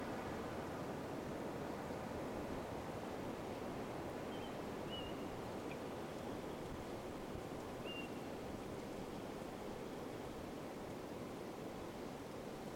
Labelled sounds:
European Golden Plover (Pluvialis apricaria)
- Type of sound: nocturnal flight call
- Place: BARONVILLE Ma campagne (near Beauraing), Namur, Wallonie, Belgium
- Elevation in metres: 180
- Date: 2022-02-19 04:30
- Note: Recorded after the Eunice storm